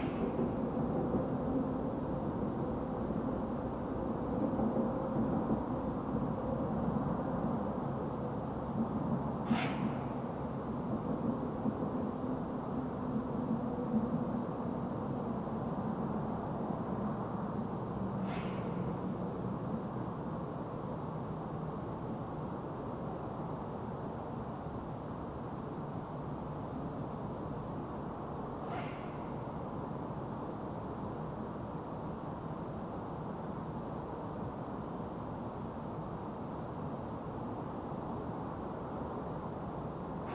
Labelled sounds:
Ural Owl (Strix uralensis)
- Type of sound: call